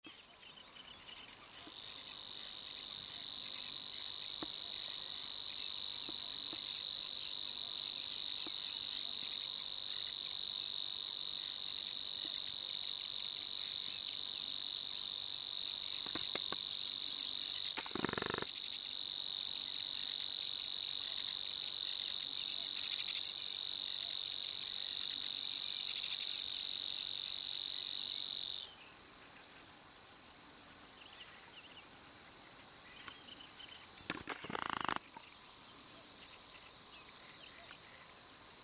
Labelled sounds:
Savi's Warbler (Locustella luscinioides)
- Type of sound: song
- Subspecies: luscinioides
- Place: Toky, Pidvolochys'kyi district, Ternopil's'ka oblast, Ukraine
- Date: 2021-05-09 19:52